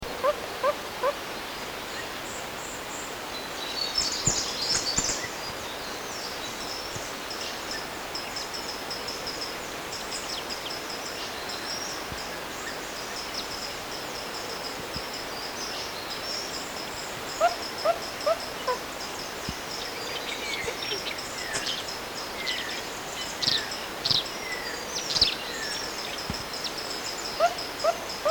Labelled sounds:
Long-tailed Ground Roller (Uratelornis chimaera)
- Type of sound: song
- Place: Ifaty area, Madagascar
- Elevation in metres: 10
- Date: 1993-10-17
- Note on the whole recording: Previously published on AVoCet as AV10303. Certainty: 100%. ID determined by: seen well singing. GPS: estimate from Google Earth